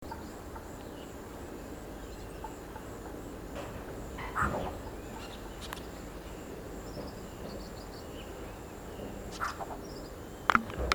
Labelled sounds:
Bicolored Wren (Campylorhynchus griseus)
- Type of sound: call
- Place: Villavicencio, Meta, Colombia
- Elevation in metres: 380
- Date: 2014-10-08 11:00